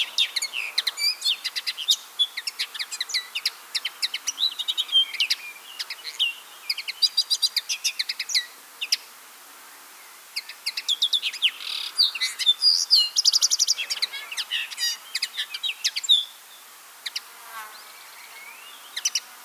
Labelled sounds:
Common Linnet (Linaria cannabina)
- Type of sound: song